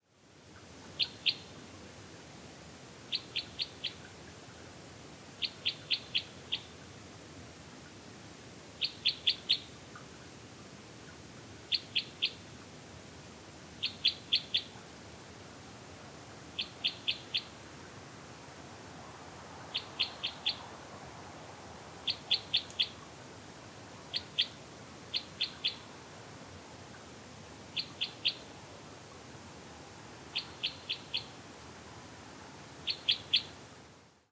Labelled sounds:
Red Crossbill (Loxia curvirostra)
- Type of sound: flight call
- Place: Degersjön, Umeå Municipality, Västerbottens län, Sweden
- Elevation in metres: 50
- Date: 2022-03-31 16:00